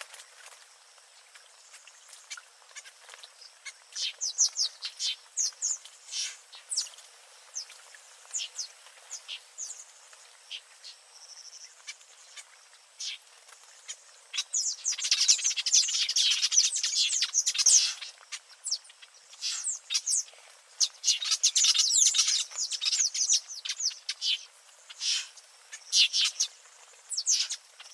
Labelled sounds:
Black-headed Weaver (Ploceus melanocephalus)